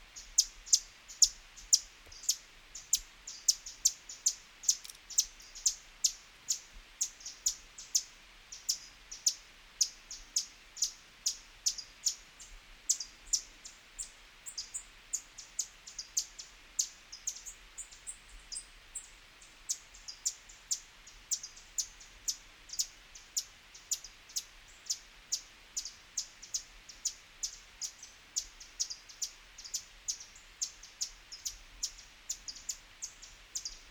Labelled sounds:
Worm-eating Warbler (Helmitheros vermivorum)
- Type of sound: chip notes
- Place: Sewanee, Franklin County, Tennessee, United States
- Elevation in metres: 580
- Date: 2007-04-26 19:14